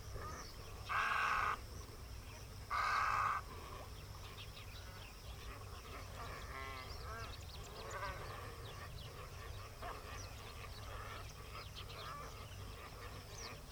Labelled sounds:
Glossy Ibis (Plegadis falcinellus)
- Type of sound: call